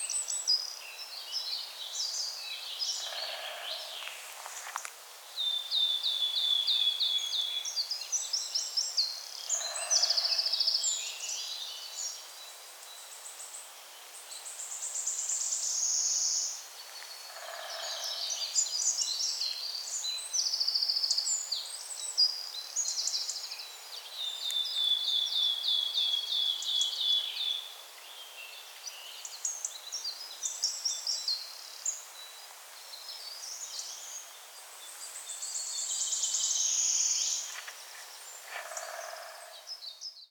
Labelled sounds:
Wood Warbler (Phylloscopus sibilatrix)
- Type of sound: song